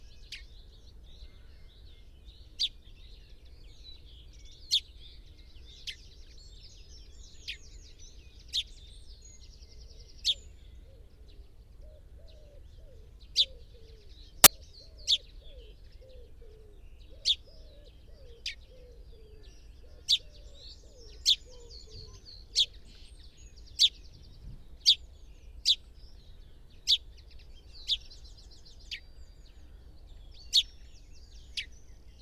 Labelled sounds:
Eurasian Tree Sparrow (Passer montanus)
- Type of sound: call
- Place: Ryedale District (near West Heslerton), North Yorkshire, England, United Kingdom
- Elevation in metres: 170
- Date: 2017-04-05 07:51
- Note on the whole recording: Tree sparrow call ... not filtered ... parabolic ... background noise ... early blip